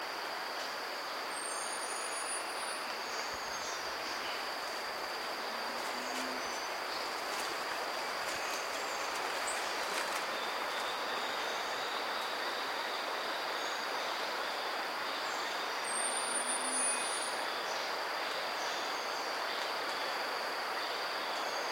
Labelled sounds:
Timor Stubtail (Urosphena subulata)
- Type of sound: call, song
- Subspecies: advena
- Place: Mt Waiwuli near Letwurung, East Babar, Maluku Barat Daya, Maluku, Indonesia
- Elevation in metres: 300
- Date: 2011-08-11 09:00